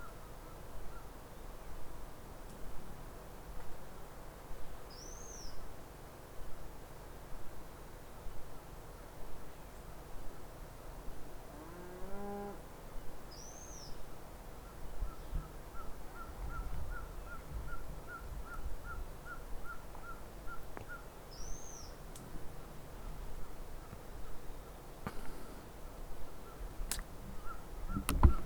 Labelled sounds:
Slaty-backed Chat-Tyrant (Ochthoeca cinnamomeiventris)